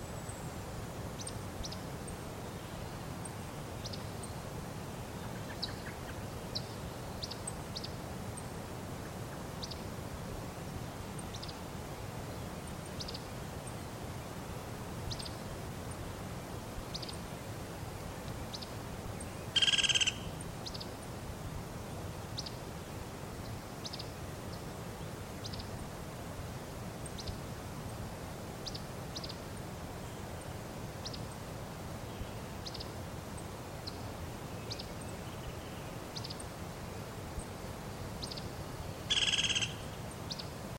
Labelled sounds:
Crimson-mantled Woodpecker (Colaptes rivolii)
- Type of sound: call